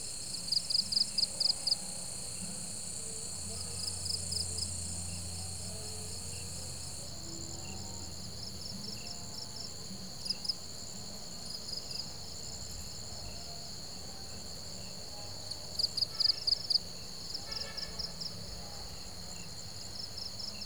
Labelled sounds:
Loxoblemmus arietulus
- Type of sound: calling song
- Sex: male
- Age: adult
- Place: North Sumatra, Pematang Siantar, Indonesia
- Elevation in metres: 400
- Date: 1984-03-06
- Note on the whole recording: Filename: 0609loxo.wav; light: dark; tape no.: SO1/93; filter: cut below 500 Hz; kein Beleg; aber 1 M gesehen